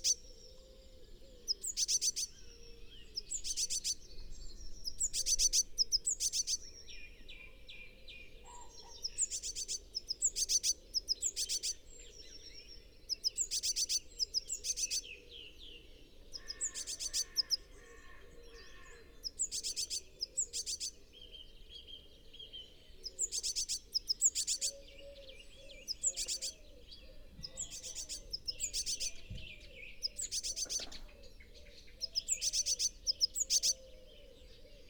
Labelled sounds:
Eurasian Blue Tit (Cyanistes caeruleus)
- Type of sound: call